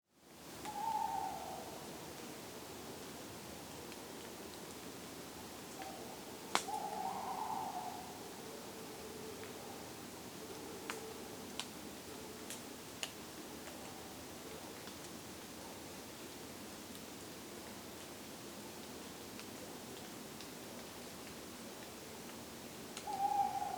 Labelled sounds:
Tawny Owl (Strix aluco)
- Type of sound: song
- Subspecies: willkonskii
- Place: Ziarat, Golestan Province, Iran
- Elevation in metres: 1200
- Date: 2022-04-26 23:50
- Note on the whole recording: m10 + clippy em272